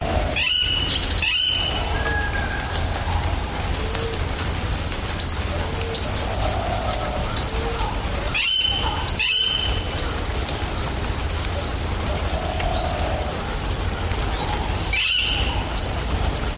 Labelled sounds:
Alexandrine Parakeet (Psittacula eupatria)
- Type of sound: call
- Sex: male
- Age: adult
- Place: badureliya western province, Sri Lanka
- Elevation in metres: 30
- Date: 2020-12-02 09:00